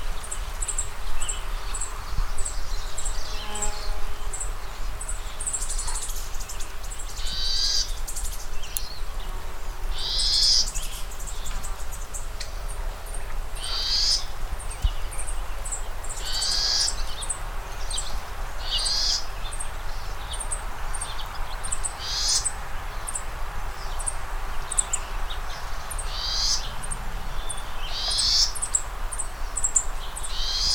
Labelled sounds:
Orange-crowned Warbler (Leiothlypis celata)
- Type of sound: juvenile Recorded on a Marantz PMD661 recorder using a Sennheiser ME66 microphone. playback-used:no